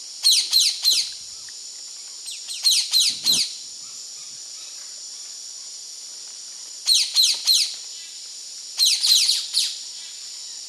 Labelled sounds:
Blue-rumped Parrot (Psittinus cyanurus)
- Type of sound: call
- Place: Sungai Relau, Pahang, Malaysia
- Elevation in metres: 168
- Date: 2010-08-29 16:55
- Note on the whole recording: A small flock foraging in the trees